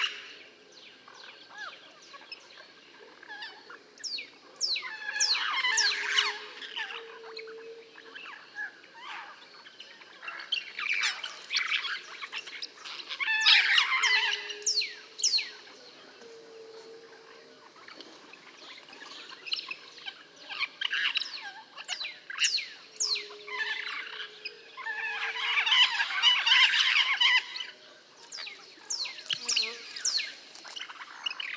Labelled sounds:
White-fronted Amazon (Amazona albifrons)
- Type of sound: call